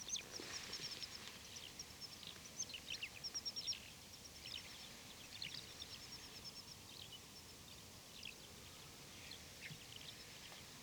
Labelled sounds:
Little Bustard (Tetrax tetrax)
- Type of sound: flight call
- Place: Mas Chauvet / ISTRES, France
- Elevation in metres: 30
- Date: 2021-11-21 10:00